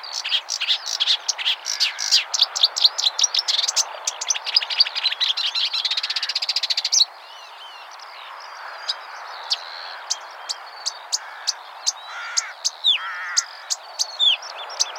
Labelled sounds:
Marsh Warbler (Acrocephalus palustris)
- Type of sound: song